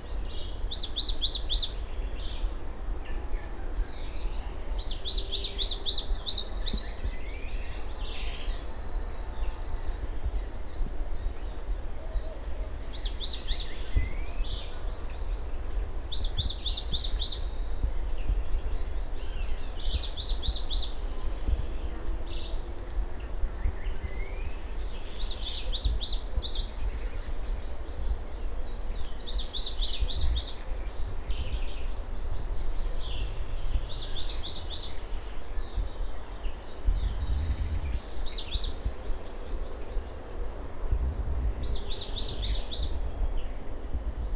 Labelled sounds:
Masked Gnatcatcher (Polioptila dumicola)
- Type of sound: song